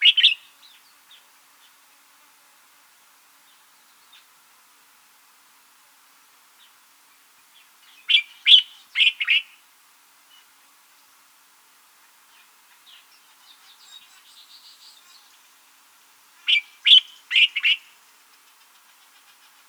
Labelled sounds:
Cape Bulbul (Pycnonotus capensis)
- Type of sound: song